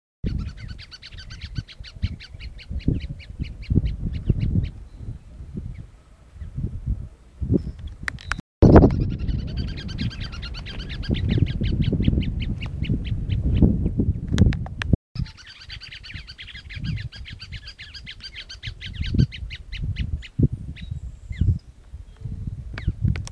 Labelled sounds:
Suiriri Flycatcher (Suiriri suiriri)
- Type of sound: song
- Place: Assentamentos no pé da Serra Grande-Pão de Açúcar-alagoas-Brasil, Brazil
- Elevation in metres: 320
- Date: 2012-12-05 05:30